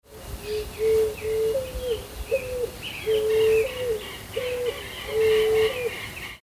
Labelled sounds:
West Peruvian Dove (Zenaida meloda)
- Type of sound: song
- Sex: male
- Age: adult
- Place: La Florida, Santiago, Región Metropolitana, Chile
- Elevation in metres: 700
- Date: 2021-01-01 09:00